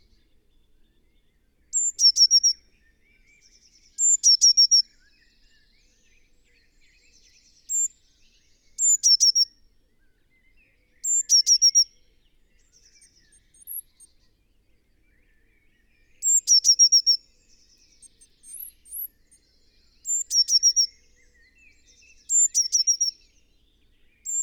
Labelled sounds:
Eurasian Blue Tit (Cyanistes caeruleus)
- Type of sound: song